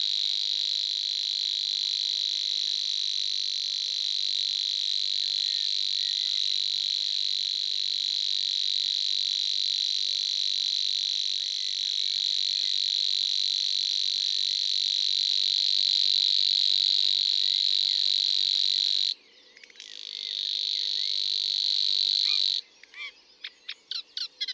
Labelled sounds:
Savi's Warbler (Locustella luscinioides)